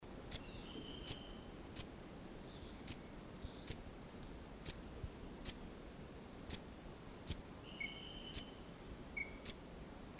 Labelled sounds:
Black-capped Pygmy Tyrant (Myiornis atricapillus)
- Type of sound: call
- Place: 2.7km E Alto Tambo, Esmeraldas, Ecuador
- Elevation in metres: 890
- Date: 1997-07-29 10:10